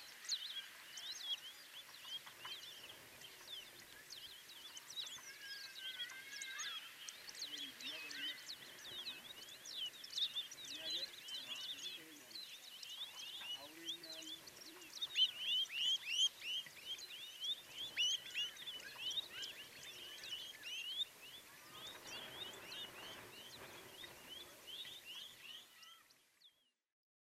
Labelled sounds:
Groundscraper Thrush (Turdus litsitsirupa)